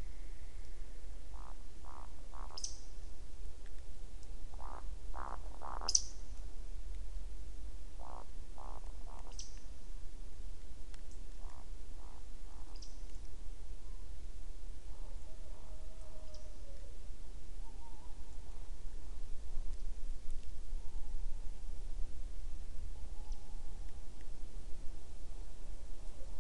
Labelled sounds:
Eurasian Woodcock (Scolopax rusticola)